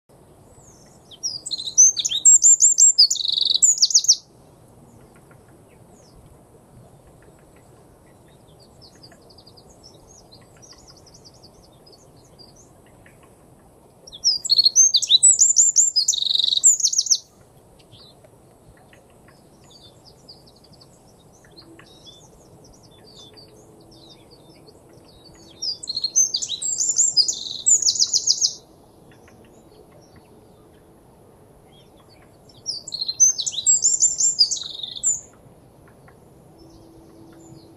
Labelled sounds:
Eurasian Wren (Troglodytes troglodytes)
- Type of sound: song
- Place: Brandenburg (near Königs Wusterhausen), Brandenburg, Germany
- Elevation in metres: 40
- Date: 2017-03-01 06:50